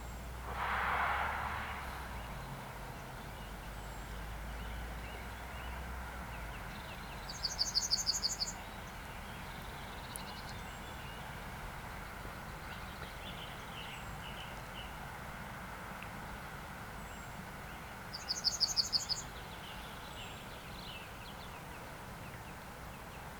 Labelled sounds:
Yellowhammer (Emberiza citrinella)